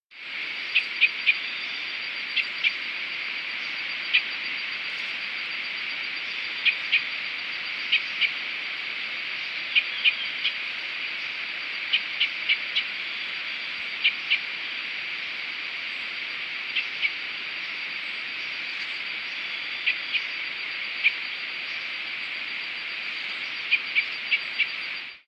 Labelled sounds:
Cabanis's Spinetail (Synallaxis cabanisi)
- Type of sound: song
- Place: Lower Satipo road, Junín, Peru
- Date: 2008-08-05 06:45
- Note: ID certainty 100%. (Archiv. tape 537 side A track 65 seq. A)